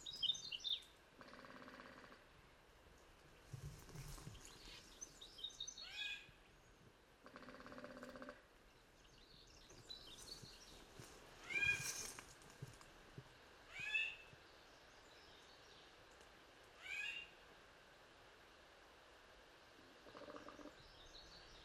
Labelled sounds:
Acorn Woodpecker (Melanerpes formicivorus)